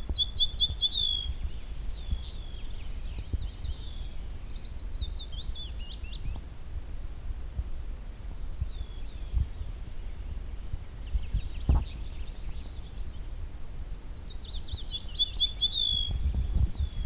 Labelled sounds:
Ortolan Bunting (Emberiza hortulana)
- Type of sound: song